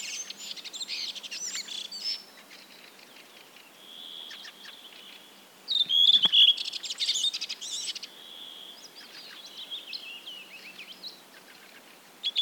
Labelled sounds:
Redwing (Turdus iliacus)
- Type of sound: song